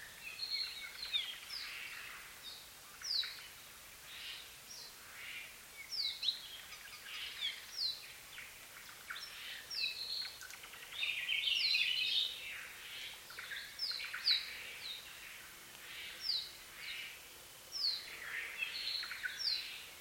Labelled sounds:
Hawaii Akepa (Loxops coccineus)